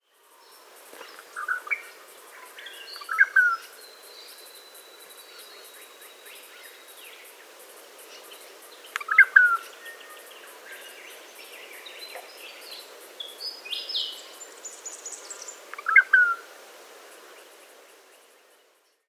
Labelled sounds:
Regent Honeyeater (Anthochaera phrygia)
- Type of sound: song
- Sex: male
- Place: Linton Nature Reserve, New South Wales, Australia
- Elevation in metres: 850
- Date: 2016-11-15 10:30
- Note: Male of breeding pair. Colour-banded OGMM (Orange-Green, Mauve-Metal). Typical Northern Tablelands song type. High pass filter applied